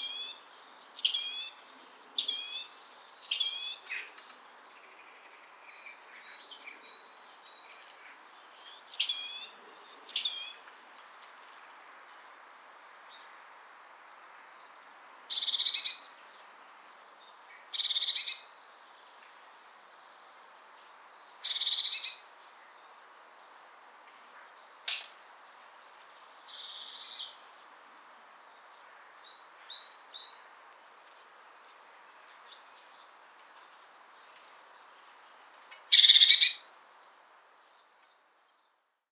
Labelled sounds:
Great Tit (Parus major)